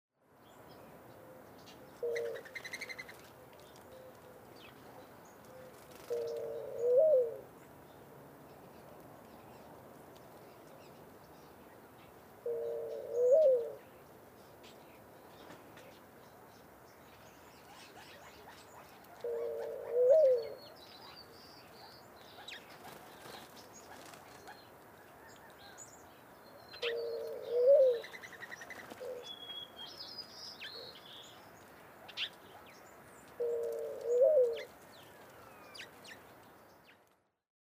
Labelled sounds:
Mourning Dove (Zenaida macroura)
- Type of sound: song
- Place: Salton Sea NWR headquarters, California, United States
- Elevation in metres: -70
- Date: 2018-02-06 08:58